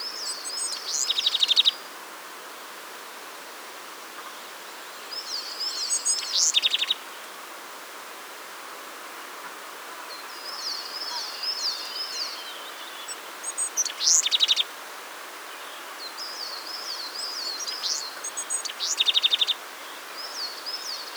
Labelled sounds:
Willow Tit (Poecile montanus)